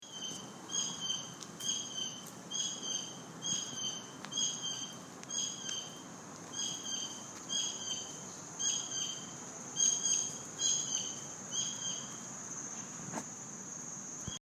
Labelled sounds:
Collared Kingfisher (Todiramphus chloris)
- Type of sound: alarm call, call
- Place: Krabi, mangrove boardwalk, Thailand
- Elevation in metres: 0
- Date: 2016-04-08 14:00
- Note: Calling from about 40' away in coastal mangrove forest at about 7' off ground. Call seemed to be in response to our presence, whether this is technically an alarm call or not